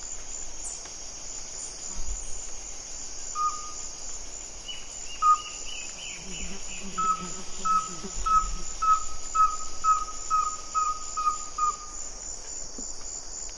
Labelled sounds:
Rusty-belted Tapaculo (Liosceles thoracicus)